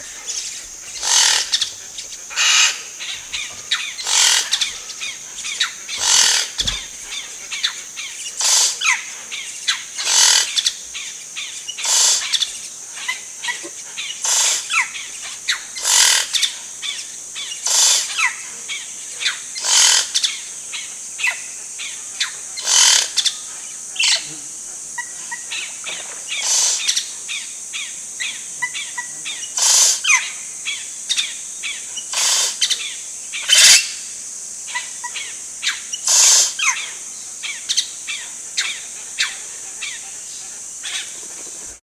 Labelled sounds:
Yellow-rumped Cacique (Cacicus cela)
- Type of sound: song